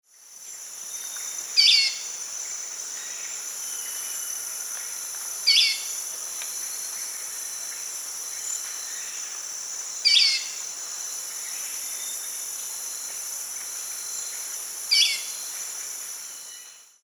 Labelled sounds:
Orange-bellied Euphonia (Euphonia xanthogaster)
- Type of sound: call
- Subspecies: chocoensis
- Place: Esmeraldas: Playa de Oro, foothill zone ca. 7 km E of village, Río Santiago, Ecuador
- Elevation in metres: 300